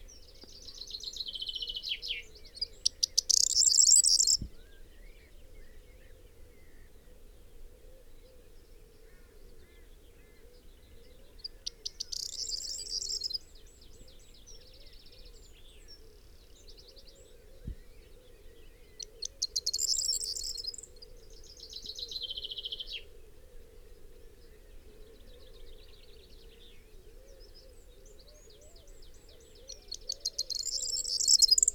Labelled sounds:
Corn Bunting (Emberiza calandra)
- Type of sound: song